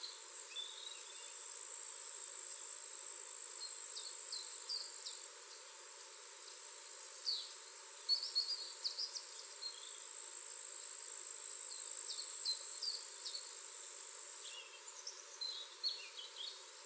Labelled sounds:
European Robin (Erithacus rubecula)
- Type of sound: song